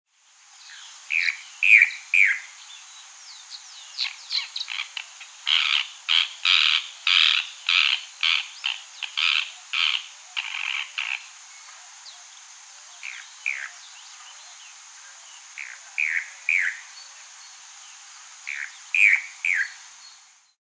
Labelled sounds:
Brown Cacholote (Pseudoseisura lophotes)
- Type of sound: song
- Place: Argentina Estancia Malabrigo, Gualeguaychú, Entre Rios, -32.54, -58.46, Argentina
- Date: 2004-01-23 09:00